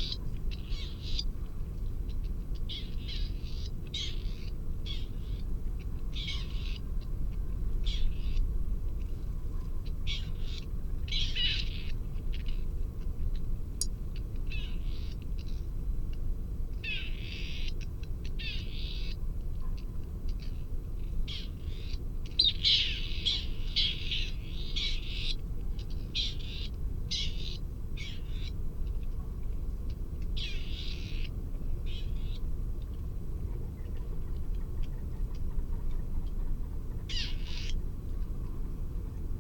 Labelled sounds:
Grey Partridge (Perdix perdix)
- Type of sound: call